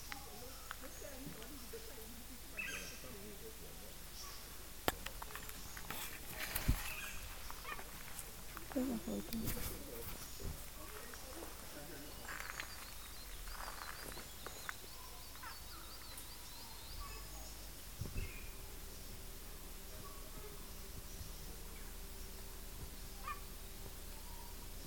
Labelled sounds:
Greater Yellownape (Chrysophlegma flavinucha)
- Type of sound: call
- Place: Fraser's Hill, Pahang, Malaysia
- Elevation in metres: 1300
- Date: 2018-06-09 11:30